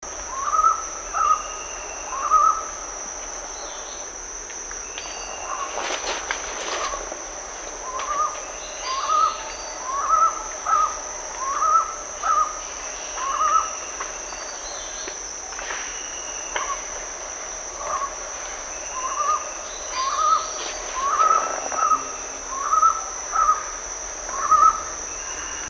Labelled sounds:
Collared Puffbird (Bucco capensis)
- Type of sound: call
- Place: Fredberg proper approach trail, Sipaliwini, Suriname
- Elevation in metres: 130
- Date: 2019-07-28 18:42
- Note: Same individual as in XC519474. Not sure whether to characterize these sounds as call or song. Response after pb